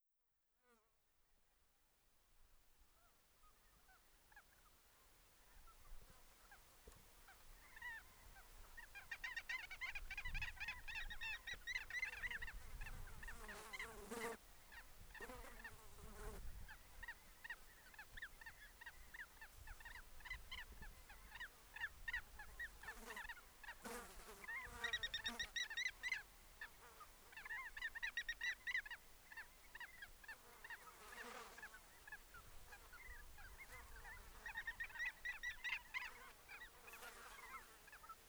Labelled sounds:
Crab-plover (Dromas ardeola)
- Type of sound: call
- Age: adult
- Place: Sharma, Duba, Tabuk Province, Saudi Arabia
- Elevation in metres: 0
- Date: 2023-04-07 10:00
- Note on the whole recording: Location given is not the exact location where the recording was made, but the general area is correct. Five birds chasing each other along water's edge with wickering calls as recorded; several others standing silently. Reason for calling unclear; none of the birds involved was carrying food and no behaviour resembling courtship or similar was noted. High Pass filter (1000Hz/6db) applied